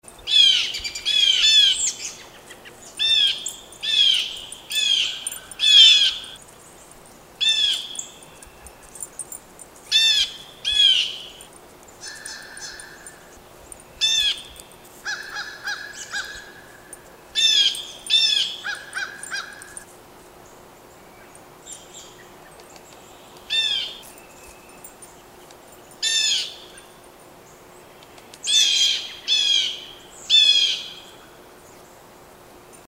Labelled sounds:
Blue Jay (Cyanocitta cristata)
- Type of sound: call
- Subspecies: cristata
- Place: Knoxville, Tennessee, United States
- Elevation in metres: 150
- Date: 2011-01-19